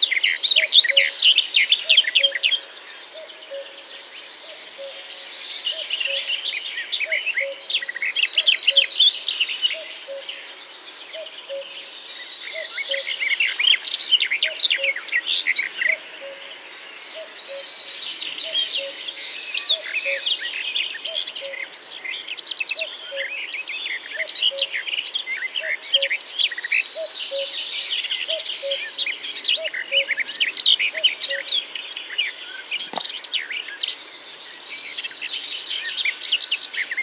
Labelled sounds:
Garden Warbler (Sylvia borin)
- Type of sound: song